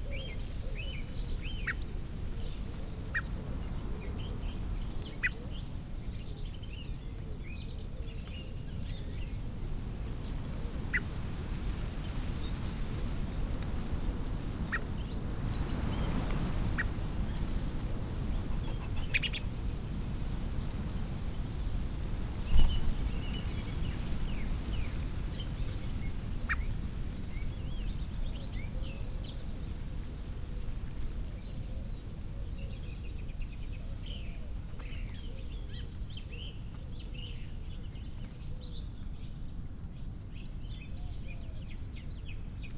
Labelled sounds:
Common Blackbird (Turdus merula)